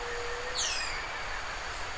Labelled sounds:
Rose-throated Becard (Pachyramphus aglaiae)
- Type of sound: call
- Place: Soledad, Oaxaca, Mexico
- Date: 2001-03-13 18:00
- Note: ID certainty 90%. (Archiv. tape 122 side A track 31 seq. B)